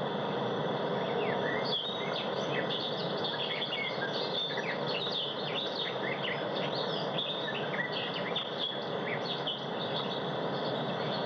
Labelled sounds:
Garden Warbler (Sylvia borin)
- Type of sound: song